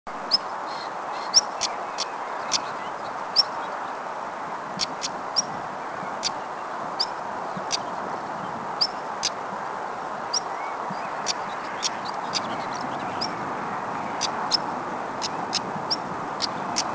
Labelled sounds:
European Stonechat (Saxicola rubicola)
- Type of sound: call
- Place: Viersel, Antwerp, Flanders, Belgium
- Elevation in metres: 10
- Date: 2010-05-15 08:00